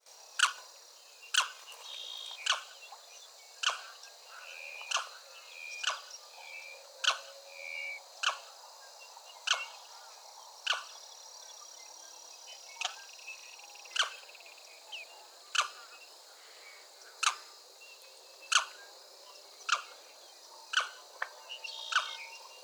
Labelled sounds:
Limpkin (Aramus guarauna)
- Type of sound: call
- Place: TM Goodwin WMA, Brevard County, Florida, United States
- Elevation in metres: 10
- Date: 2017-03-07 08:00
- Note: Bird was walking across the road from one part of the wetland to another. It gave this call each time it took a step